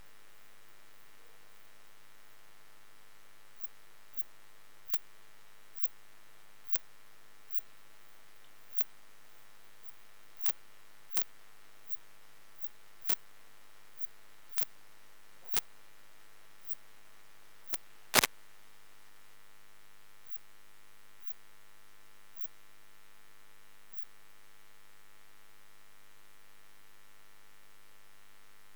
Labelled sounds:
Pink Bright Bush-cricket (Poecilimon roseoviridis)
- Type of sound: calling song
- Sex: male
- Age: adult
- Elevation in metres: 350
- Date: 2005-07-04
- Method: studio recording
- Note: original filename: PORV0502_250.wav, 4 specimens together